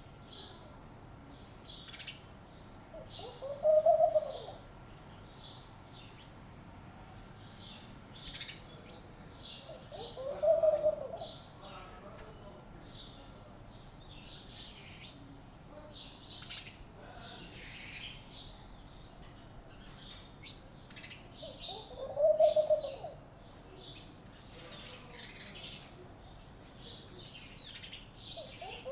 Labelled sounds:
Laughing Dove (Spilopelia senegalensis)
- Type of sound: call